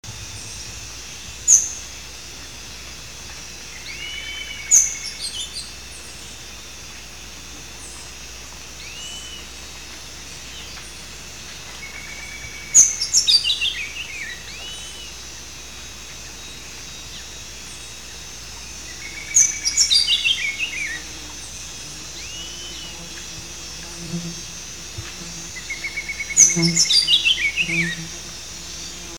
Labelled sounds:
Buff-throated Saltator (Saltator maximus)
- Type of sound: call, song
- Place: Bakhuys mountains, Suriname
- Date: 2006-04-30